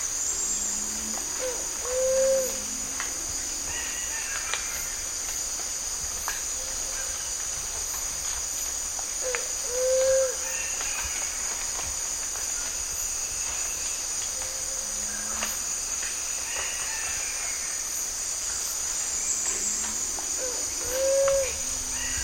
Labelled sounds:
Scarlet-breasted Fruit Dove (Ptilinopus bernsteinii)
- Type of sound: call
- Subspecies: bernsteinii
- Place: Weda, Central Halmahera, North Maluku, Indonesia
- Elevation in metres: 200
- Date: 2013-09-16 11:00